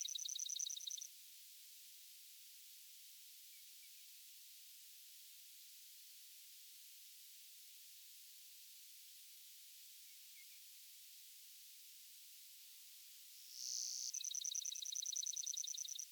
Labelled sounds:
Brewer's Sparrow (Spizella breweri)
- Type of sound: song